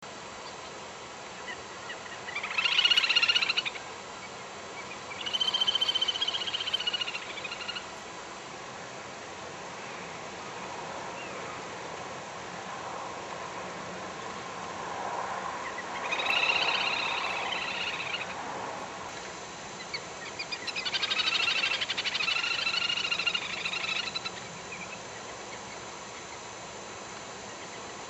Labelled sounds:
Little Grebe (Tachybaptus ruficollis)
- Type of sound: song
- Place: Sneum Digesø, Nationalpark Vadehavet, Esbjerg Municipality, Region Syddanmark, Denmark
- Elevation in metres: 0
- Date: 2007-08-07